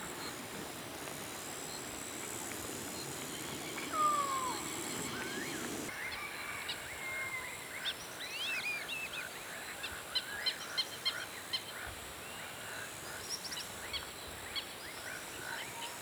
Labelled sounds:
Collared Forest Falcon (Micrastur semitorquatus)
- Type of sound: song